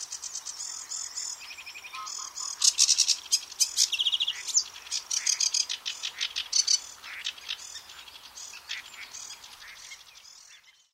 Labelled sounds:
Sedge Warbler (Acrocephalus schoenobaenus)
- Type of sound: Song